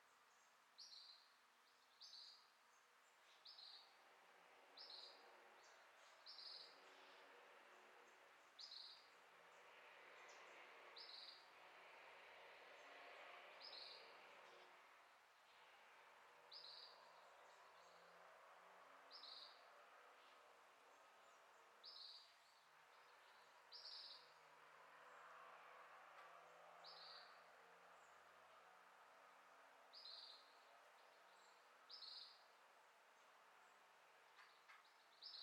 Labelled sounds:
Tropical Kingbird (Tyrannus melancholicus)
- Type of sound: Dawn song